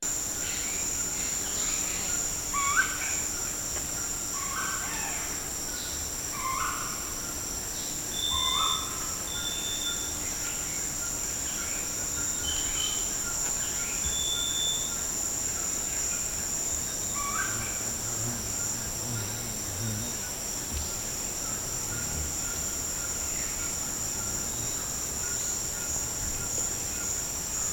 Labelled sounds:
Scaly-breasted Woodpecker (Celeus grammicus)
- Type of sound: song
- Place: Caquetá, Solano, PNN Chiribiquete, Cunaré- Amú, Colombia
- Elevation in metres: 350
- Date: 2001-01-02